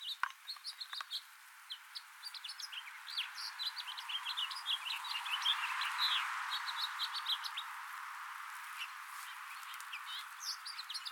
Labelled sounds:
House Finch (Haemorhous mexicanus)
- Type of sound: song
- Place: Sandy Hook, Monmouth Co., NJ, United States
- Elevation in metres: 0
- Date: 2022-02-11 08:00